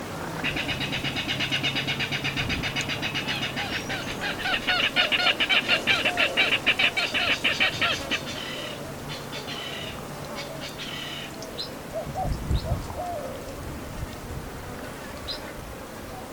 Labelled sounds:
Ridgway's Rail (Rallus obsoletus)
- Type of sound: call
- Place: Estero Santa Cruz, Sonora, Mexico
- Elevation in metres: 0
- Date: 2014-05-21 10:00
- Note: Possible juvenile calling from Black Mangroves